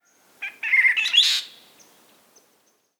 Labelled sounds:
Reunion Bulbul (Hypsipetes borbonicus)
- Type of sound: song
- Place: Cilaos, Reunion Island, France
- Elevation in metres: 1900
- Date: 2017-09-29 15:55